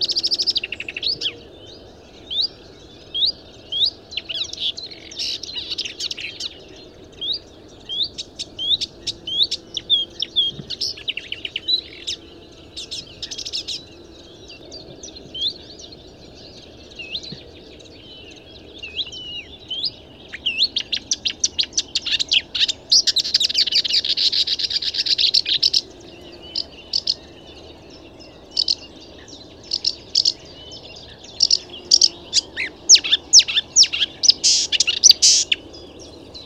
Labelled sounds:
Marsh Warbler (Acrocephalus palustris)
- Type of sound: song